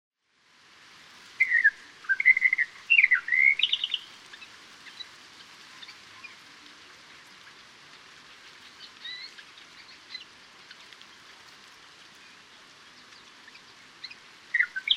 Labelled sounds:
Lesser Swamp Warbler (Acrocephalus gracilirostris)
- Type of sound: song
- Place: Paarl Bird Sanctuary, Paarl, Western Cape, South Africa
- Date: 2017-09-16 16:00
- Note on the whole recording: Windy conditions